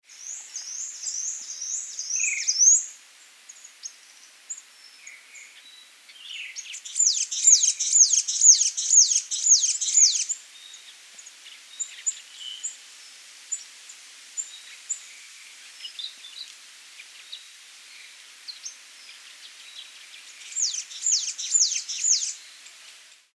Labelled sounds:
Grey Penduline Tit (Anthoscopus caroli)
- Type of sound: song
- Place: Muchinga Escarpment SE of Serenje, Central Province, Zambia
- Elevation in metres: 950
- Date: 2020-05-16